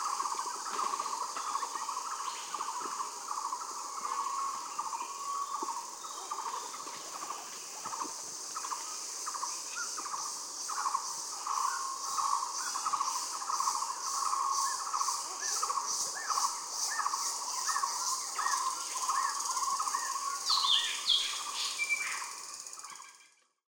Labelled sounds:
White-cheeked Partridge (Arborophila atrogularis)
- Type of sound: call